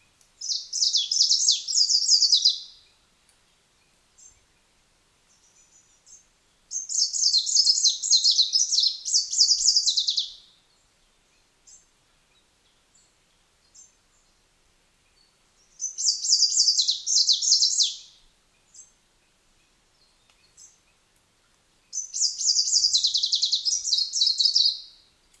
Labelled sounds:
Greenish Warbler (Phylloscopus trochiloides)
- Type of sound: song